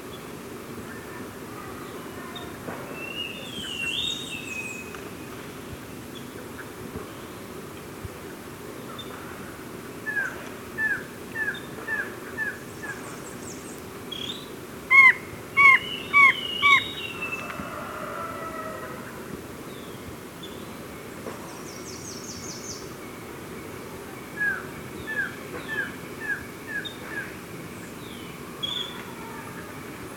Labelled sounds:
Uniform Antshrike (Thamnophilus unicolor)
- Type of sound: duet